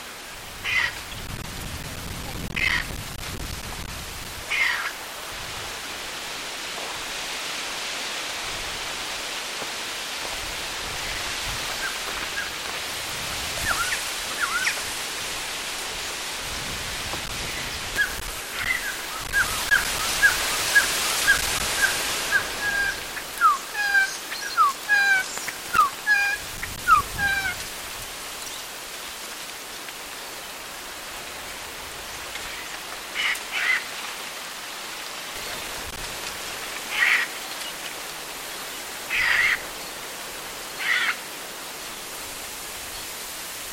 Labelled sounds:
Helmeted Friarbird (Philemon buceroides)
- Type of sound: call
- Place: Apui, Alor, Indonesia
- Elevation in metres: 1100
- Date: 2014-10-10 15:30